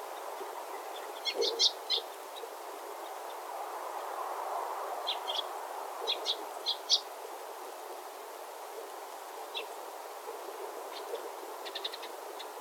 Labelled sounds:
Eurasian Tree Sparrow (Passer montanus)